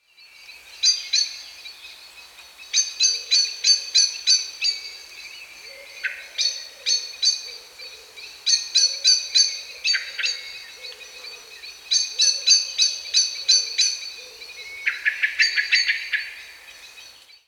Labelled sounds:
Common Blackbird (Turdus merula)
- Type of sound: call
- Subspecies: merula
- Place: Sierra de las Nieves (near Ojén), Málaga, Andalusia, Spain
- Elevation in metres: 850
- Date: 2014-06-09 20:00
- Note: 'Tink' calls